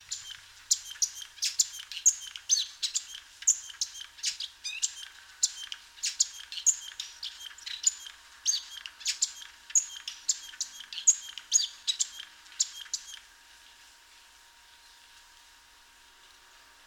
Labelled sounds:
Curve-winged Sabrewing (Pampa curvipennis)
- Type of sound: song
- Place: Benito Juarez, Xalapa, Veracruz, Mexico
- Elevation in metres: 1400
- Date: 2021-01-15 07:30